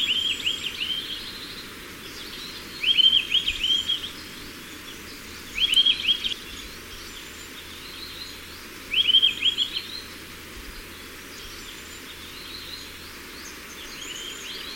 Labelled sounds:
White-browed Bush Robin (Tarsiger indicus)